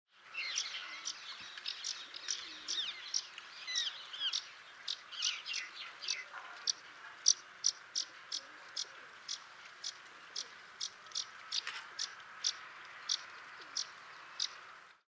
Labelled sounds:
Dusky Crag Martin (Ptyonoprogne concolor)
- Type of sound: call
- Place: Talab Shahi, India
- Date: 2019-04-07 10:00